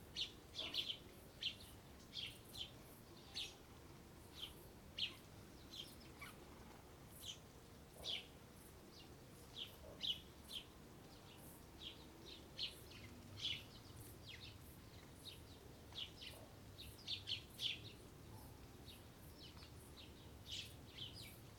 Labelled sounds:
House Sparrow (Passer domesticus)
- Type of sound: call
- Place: Gmina Krzemieniewo (near Bojanice), leszczyński, Wielkopolskie, Poland
- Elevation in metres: 100
- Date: 2021-08-05 07:00
- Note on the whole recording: Small old orchard at the edge of village. Recorder Zoom H1n. No edit